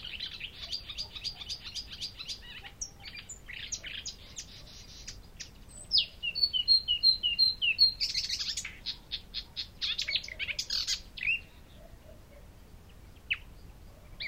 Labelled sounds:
Marsh Warbler (Acrocephalus palustris)
- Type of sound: song